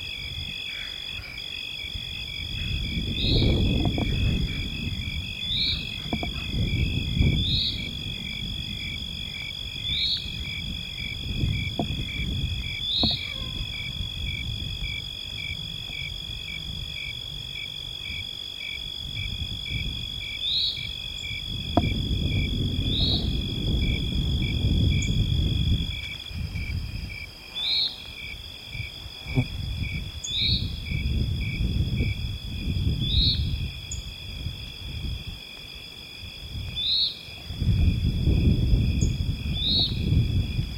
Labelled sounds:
Western Wood Pewee (Contopus sordidulus)
- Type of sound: call